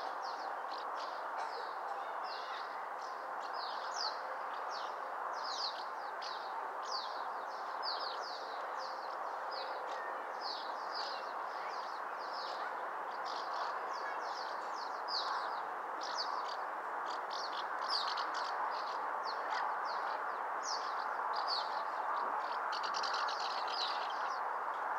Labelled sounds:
Common House Martin (Delichon urbicum)
- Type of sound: flight call